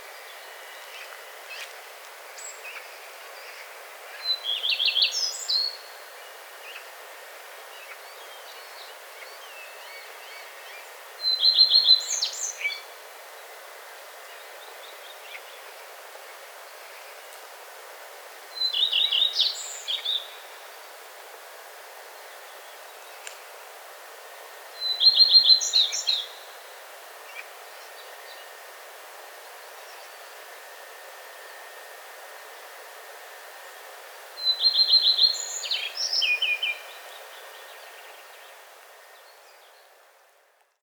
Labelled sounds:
Common Redstart (Phoenicurus phoenicurus)
- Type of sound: song